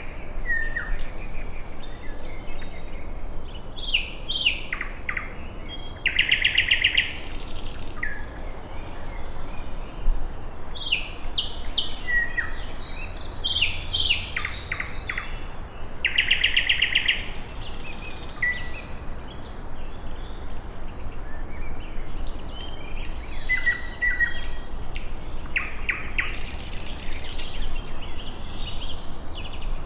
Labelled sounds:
Thrush Nightingale (Luscinia luscinia)
- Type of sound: song